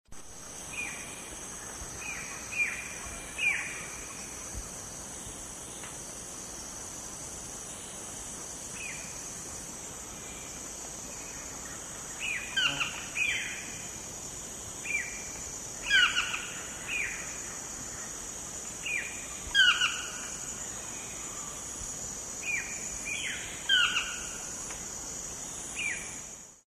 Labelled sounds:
Scarlet-rumped Cacique (Cacicus microrhynchus)
- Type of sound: call
- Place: La Lupe, Nicaragua
- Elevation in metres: 0